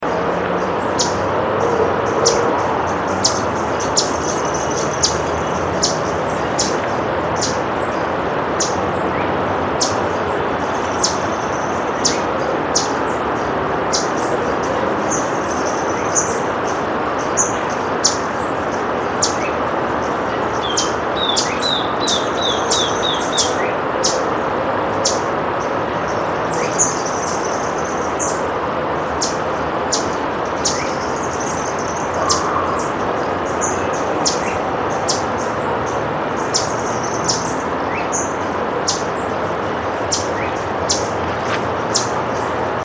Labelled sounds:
American Yellow Warbler (Setophaga aestiva)
- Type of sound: call
- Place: Jardin Botanico, Quito, Ecuador
- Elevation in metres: 2800
- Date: 2010-02-27 8:30
- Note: Call from a 2 CY female that has been here since last autumn